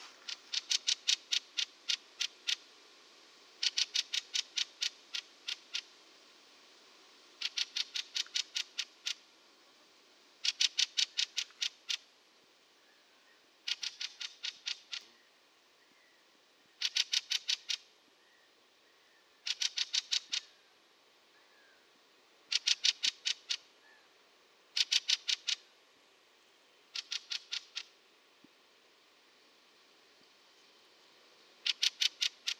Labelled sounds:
Fieldfare (Turdus pilaris)
- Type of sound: "trett" calls, alarm call
- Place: Tähtvere Parish, Tartu maakond, Estonia
- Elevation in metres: 30
- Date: 2020-07-05 21:00